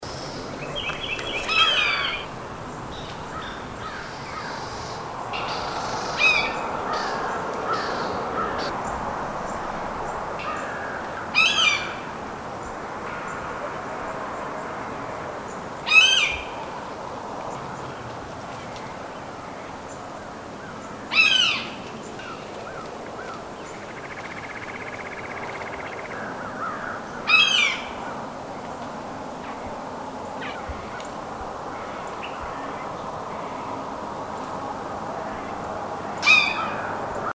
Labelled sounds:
Blue Jay (Cyanocitta cristata)
- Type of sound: call
- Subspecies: cristata
- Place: Foothills Parkway, Walland, Tennessee, United States
- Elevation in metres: 1200
- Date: 2011-09-28
- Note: Not sure if it's doing a Red-shouldered Hawk or not but it sounds pretty convincing